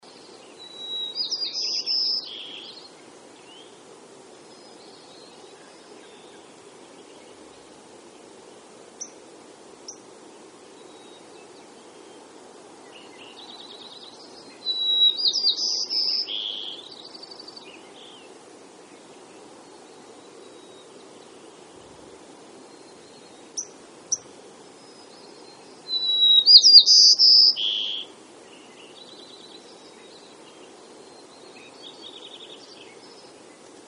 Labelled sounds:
White-crowned Sparrow (Zonotrichia leucophrys)
- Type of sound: call, song
- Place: Lower McKinley River, Denali National Park, Alaska, United States
- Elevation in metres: 223
- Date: 2013-06-02 01:52
- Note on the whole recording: An area of open spruce/tamarack forest bounded by small streams and wetland ponds with emergent vegetation. About 1.5 km from the McKinley River, a large glacially-fed river. Highpass 150 Hz, Amplified +10 dBu